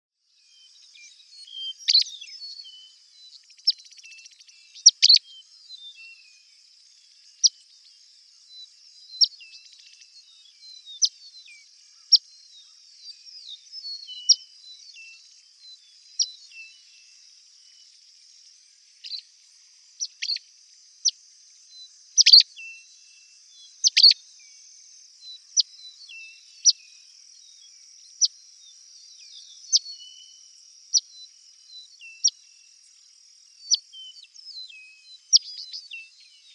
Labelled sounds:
Eastern Phoebe (Sayornis phoebe)
- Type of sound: call, song
- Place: River Lakes Conservation Area near Viera, Brevard Co, Florida, United States
- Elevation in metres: 0
- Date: 2013-12-05 08:53
- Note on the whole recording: on fence and small tree, mostly ranch grassland habitat